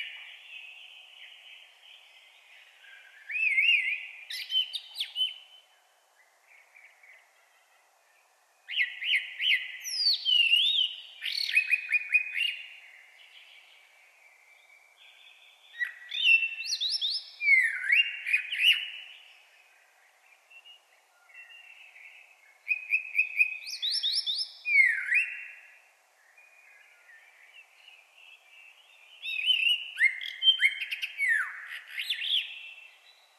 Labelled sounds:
Chinese Blackbird (Turdus mandarinus)